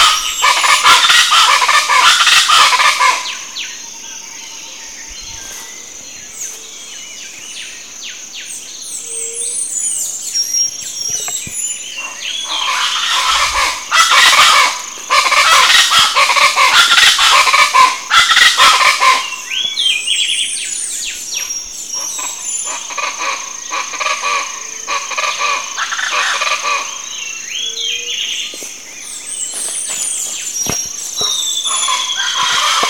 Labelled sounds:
Rufous-vented Chachalaca (Ortalis ruficauda)